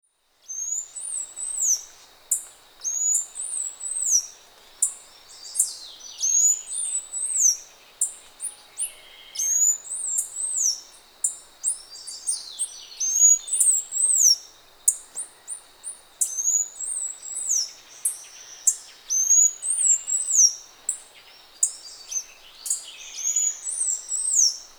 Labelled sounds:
Half-collared Sparrow (Arremon semitorquatus)
- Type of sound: canto
- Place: Casa Caio e Tati, Brazil
- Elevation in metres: 850
- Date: 2020-03-23 08:30